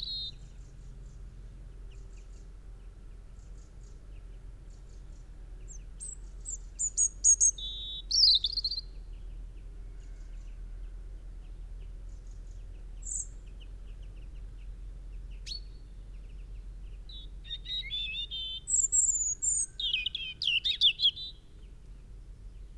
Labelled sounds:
European Robin (Erithacus rubecula)
- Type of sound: song